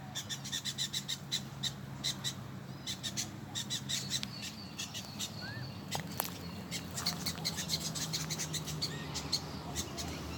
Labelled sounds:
Brown Honeyeater (Lichmera indistincta)
- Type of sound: song